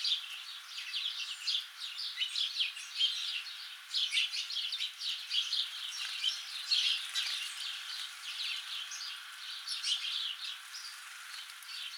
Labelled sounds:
House Sparrow (Passer domesticus)